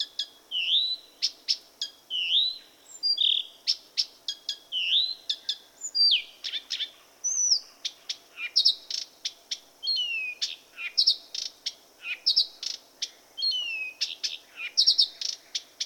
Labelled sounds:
Blyth's Reed Warbler (Acrocephalus dumetorum)